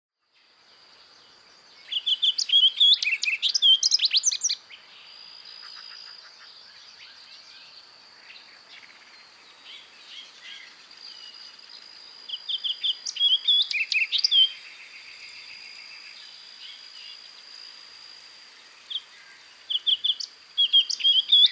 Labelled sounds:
Orchard Oriole (Icterus spurius)
- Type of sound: song
- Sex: male
- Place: San Ygnacio, Zapata Co, Texas, United States
- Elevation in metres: 90
- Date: 2015-05-10 09:24
- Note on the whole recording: 25 meters from nest, female in area in heavy growth and small trees by river